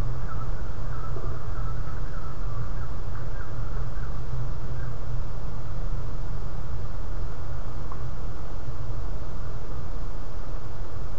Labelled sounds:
Black Tinamou (Tinamus osgoodi)
- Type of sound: song